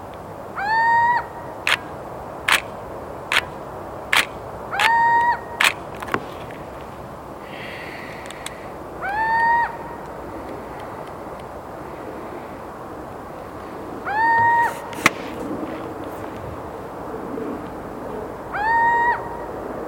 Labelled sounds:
Little Owl (Athene noctua)
- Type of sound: call